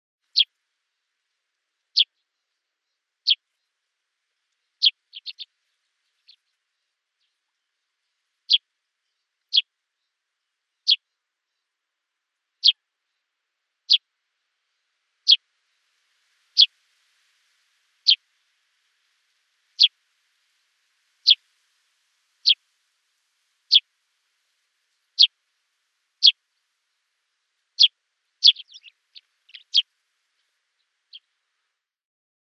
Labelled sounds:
Eurasian Tree Sparrow (Passer montanus)
- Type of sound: call, flight call
- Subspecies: montanus
- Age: adult
- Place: Kiskunhalas, Kiskunhalas District, Bács-Kiskun, Hungary
- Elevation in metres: 130
- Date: 2020-08-14 16:00